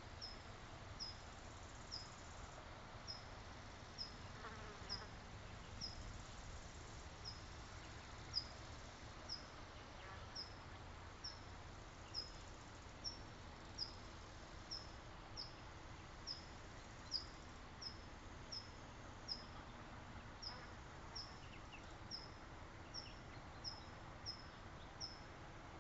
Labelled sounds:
Tree Pipit (Anthus trivialis)
- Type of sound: alarm call